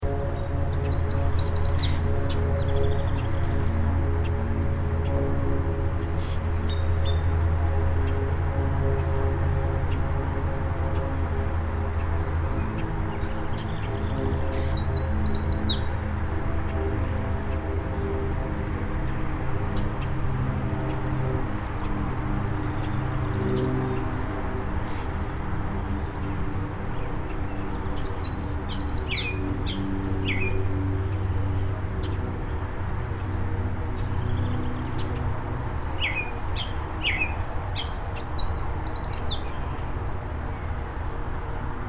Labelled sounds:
American Yellow Warbler (Setophaga aestiva)
- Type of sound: song
- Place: White Rocks/Dry Creek Trail Area, Boulder County, Colorado, United States
- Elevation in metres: 1500
- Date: 2014-06-15 09:30
- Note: Bird singing from willows near creek drainage, about 10m from mic